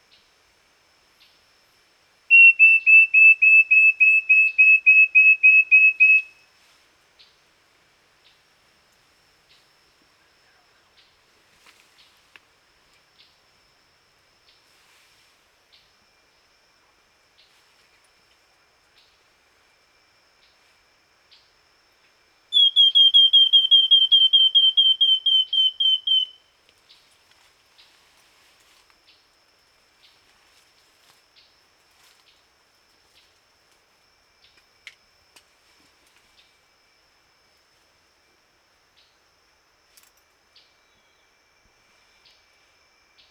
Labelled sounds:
Wing-banded Wren (Microcerculus bambla)
- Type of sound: song